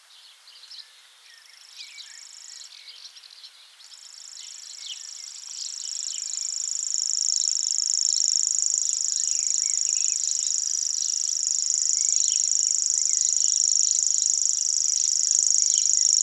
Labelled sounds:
Common Grasshopper Warbler (Locustella naevia)
- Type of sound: song
- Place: Landkreis Vorpommern-Greifswald (near Neuenkirchen), Mecklenburg-Vorpommern, Germany
- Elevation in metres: 0
- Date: 2021-06-29 20:10